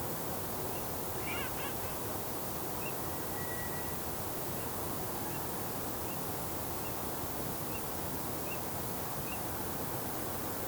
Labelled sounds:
Eurasian Teal (Anas crecca)
- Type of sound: call, flight call
- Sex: female
- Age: adult
- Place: Amersfoort, Amersfoort, Utrecht, Netherlands
- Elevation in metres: 30
- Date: 2021-04-30 22:30